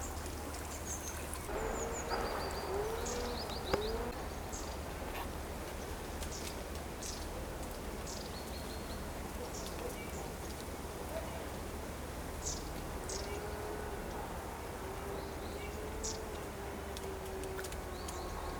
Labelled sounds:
Long-tailed Tit (Aegithalos caudatus)